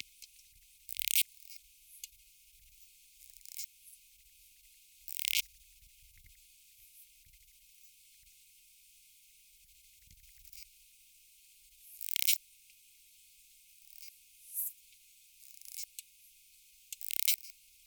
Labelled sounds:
Poecilimon turcicus
- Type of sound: calling song
- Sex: male
- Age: adult
- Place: Lesbos/Mytilini, Umg. Larissos (Kolpos Geras), Greece
- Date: 1993-06-11 00:40
- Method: studio recording
- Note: Filename: potr9302.wav; tape no.: U51/93r; und/oder andere Tiere (CH3142-45, CH3024)